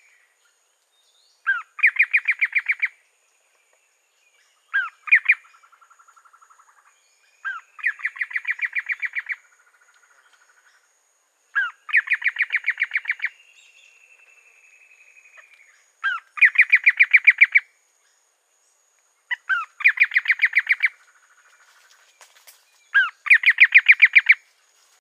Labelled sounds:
Blackish Antbird (Cercomacroides nigrescens)
- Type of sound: song